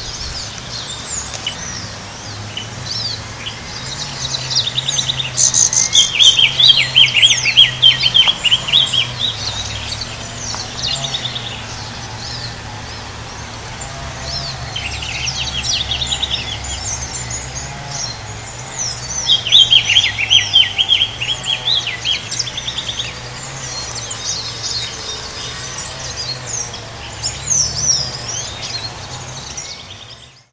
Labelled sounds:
Diademed Tanager (Stephanophorus diadematus)
- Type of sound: song